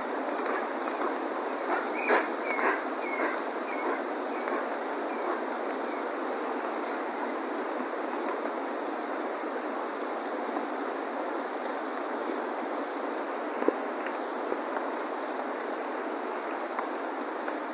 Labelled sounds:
Red-faced Guan (Penelope dabbenei)
- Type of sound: call